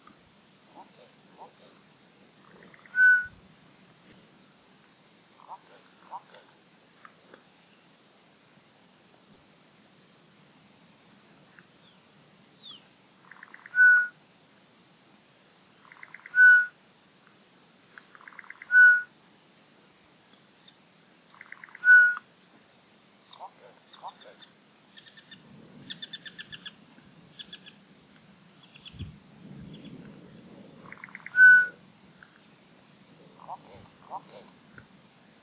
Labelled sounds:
Bokmakierie (Telophorus zeylonus)